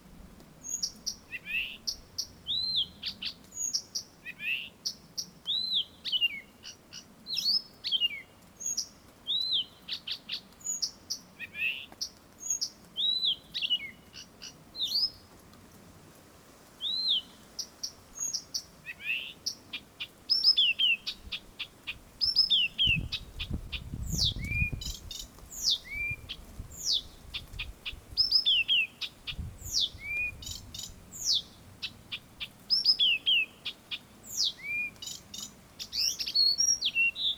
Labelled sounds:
Blyth's Reed Warbler (Acrocephalus dumetorum)
- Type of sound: song